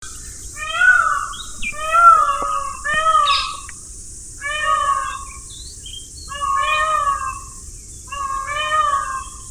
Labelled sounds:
Indian Peafowl (Pavo cristatus)
- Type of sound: call
- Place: Pilerne, Goa, India
- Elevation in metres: 50
- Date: 2010-05-12 10:00